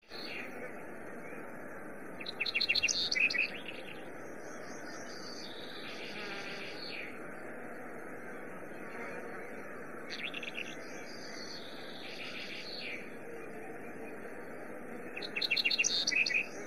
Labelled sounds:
Cinereous Bunting (Emberiza cineracea)
- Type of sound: song
- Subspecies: cineracea
- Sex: male
- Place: Ipsilou Monastery, Greece
- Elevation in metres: 320
- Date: 2013-05-02 09:00